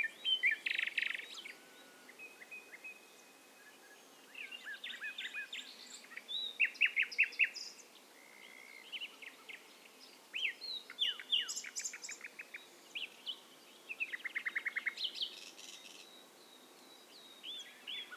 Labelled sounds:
Common Nightingale (Luscinia megarhynchos)
- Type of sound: song